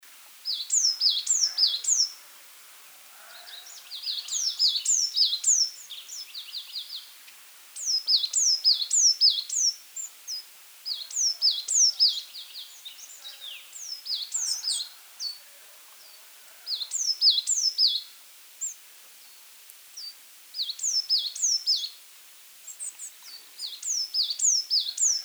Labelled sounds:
Coal Tit (Periparus ater)
- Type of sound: song
- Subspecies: ater
- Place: Erdene, Ulaanbaatar (approx location), Mongolia
- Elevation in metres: 2000
- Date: 2019-05-20 07:31